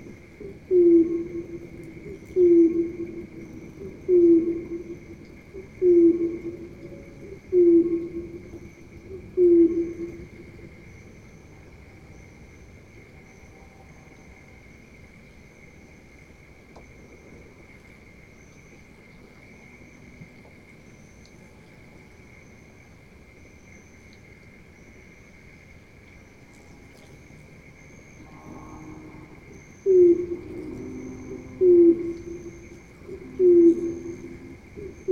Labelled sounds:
Japanese Night Heron (Gorsachius goisagi)
- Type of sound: song